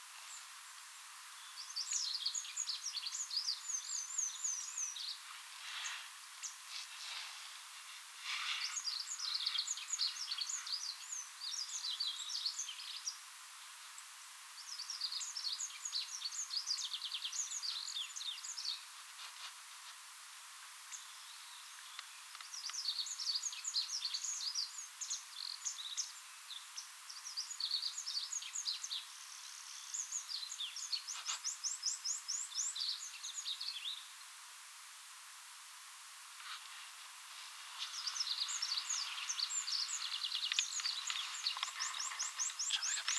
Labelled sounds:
Olive-backed Pipit (Anthus hodgsoni)
- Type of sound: song